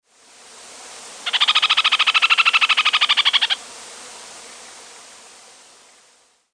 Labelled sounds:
Suiriri Flycatcher (Suiriri suiriri)
- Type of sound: song
- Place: San Javier, Santa Fe, Argentina
- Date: 2005-11-03